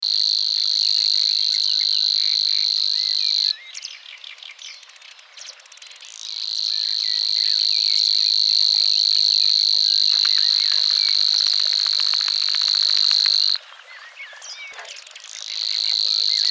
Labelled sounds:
Savi's Warbler (Locustella luscinioides)
- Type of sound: song
- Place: Courtenay, Isère, Auvergne Rhône-Alpes, France
- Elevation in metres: 300
- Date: 2016-05-21 06:50